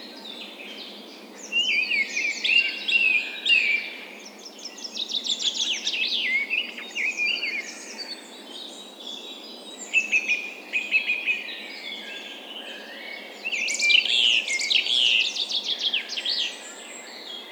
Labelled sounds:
Song Thrush (Turdus philomelos)
- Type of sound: song